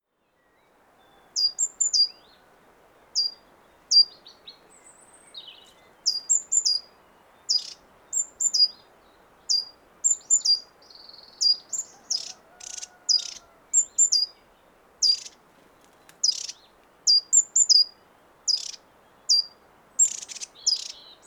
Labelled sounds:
Coal Tit (Periparus ater)
- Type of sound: alarm call
- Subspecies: ledouci
- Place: Ain Draham, Jendouba, Tunisia
- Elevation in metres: 650
- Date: 2015-05-13 09:00
- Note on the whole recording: A pair surprised probably close to their nest (in a rocky path bank). The long-tailed tit like lower pitched call is from them too